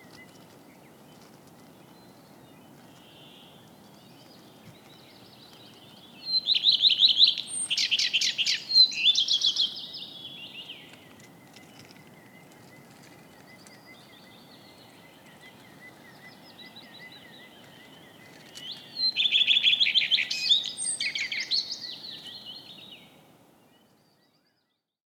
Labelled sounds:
Common Redstart (Phoenicurus phoenicurus)
- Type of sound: song